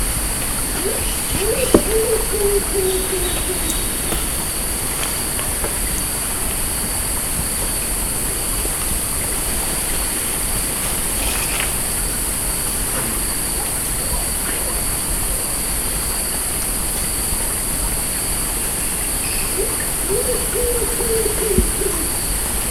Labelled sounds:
Island Imperial Pigeon (Ducula pistrinaria)
- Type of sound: song
- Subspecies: pistrinaria
- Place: Near Torokina, Autonomous Region of Bougainville, Papua New Guinea
- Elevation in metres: 20
- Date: 2014-02-27 14:00
- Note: Singing from high perch of tree snags